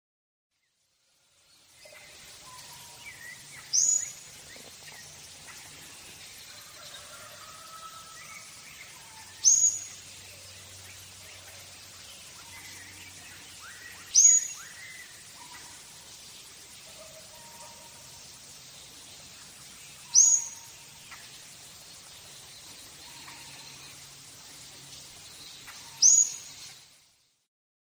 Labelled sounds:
Yellowish Flycatcher (Empidonax flavescens)
- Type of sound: call
- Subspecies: salvini
- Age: adult
- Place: Rincón de Dolores, Departamento de Francisco Morazán, Honduras
- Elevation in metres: 1600
- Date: 2021-02-27 06:30